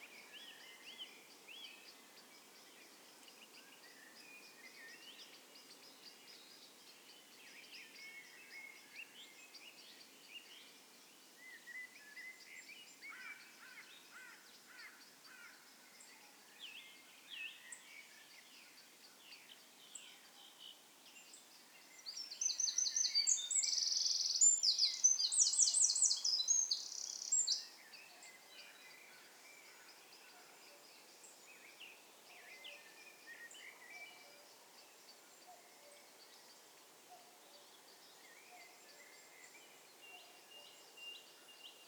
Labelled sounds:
Eurasian Wren (Troglodytes troglodytes)
- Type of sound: song